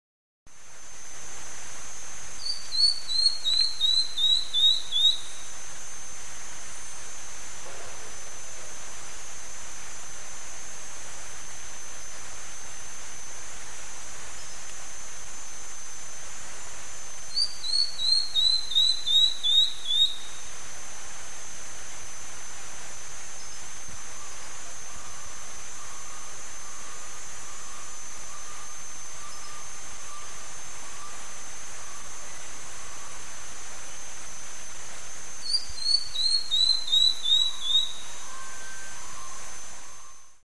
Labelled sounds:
Dusky Leaftosser (Sclerurus obscurior)
- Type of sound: song
- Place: camp Aya, Trinité Nature Reserve, French Guiana
- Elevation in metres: 120
- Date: 2009-10-15 18:20